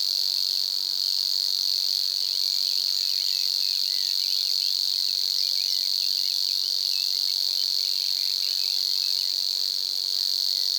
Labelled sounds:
Savi's Warbler (Locustella luscinioides)